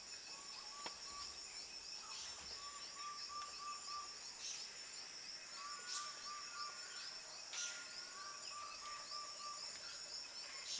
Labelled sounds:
White-spotted Flufftail (Sarothrura pulchra)
- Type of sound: call, song
- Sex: male
- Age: adult
- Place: Lobeke National Park, Petite savanna, Cameroon
- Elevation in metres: 420
- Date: 2019-03-13 09:30
- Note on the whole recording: I heard at least two males on forest interior close to the platform of Petite savanna, sure from the ground